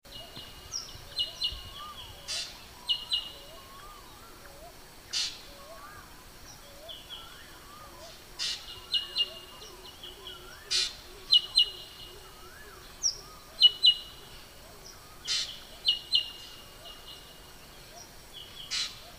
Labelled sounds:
Black Drongo (Dicrurus macrocercus)
- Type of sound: call
- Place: Western Siem Pang area 2, Cambodia
- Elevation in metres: 74
- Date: 2011-02-16 06:30